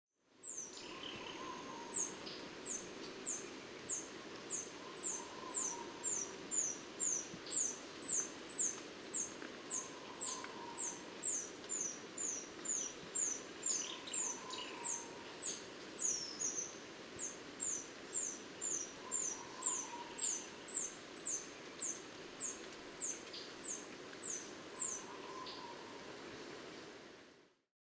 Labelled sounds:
Reddish Hermit (Phaethornis ruber)